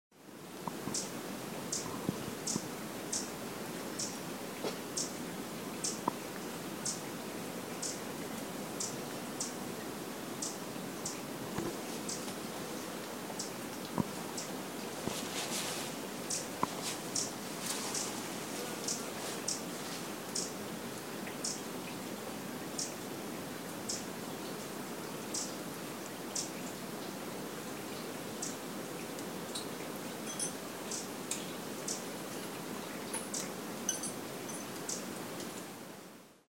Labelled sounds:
Glittering-throated Emerald (Chionomesa fimbriata)
- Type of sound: call
- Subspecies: fluviatilis
- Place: Las Orquídeas - Nangaritza, Zamora Chinchipe (Tepuy 1), Ecuador
- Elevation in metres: 1400
- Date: 2014-07-17 07:30